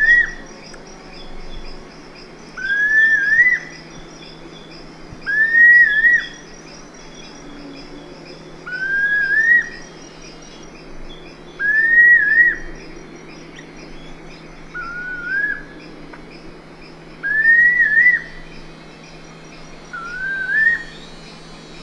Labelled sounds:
Rufous-tailed Flatbill (Ramphotrigon ruficauda)
- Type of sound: canto